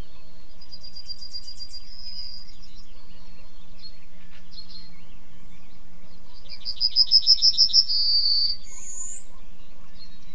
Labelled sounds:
Yellowhammer (Emberiza citrinella)
- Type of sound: song